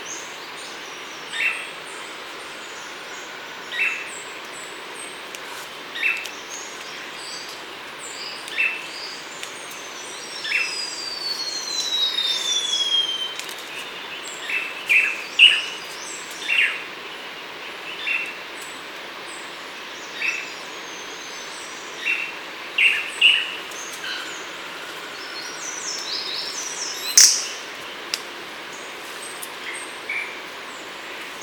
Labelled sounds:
Sharpbill (Oxyruncus cristatus)
- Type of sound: song